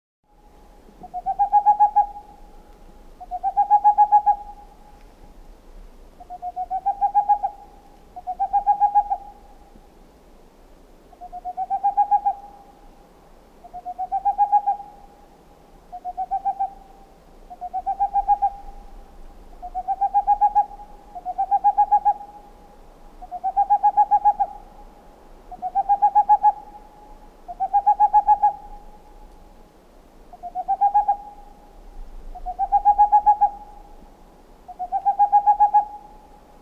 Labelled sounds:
Boreal Owl (Aegolius funereus)
- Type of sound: song
- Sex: male
- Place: Gmina Chorzele, przasnyski, mazowieckie, Poland
- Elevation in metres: 190
- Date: 2019-04-19 21:30
- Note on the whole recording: The same male XC467736 and XC467737. Male sitting in the nest-hole